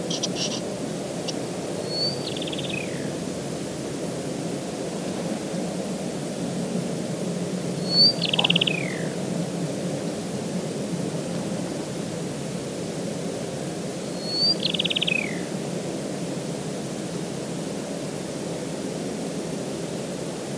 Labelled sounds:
African Rock Pipit (Anthus crenatus)
- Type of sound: song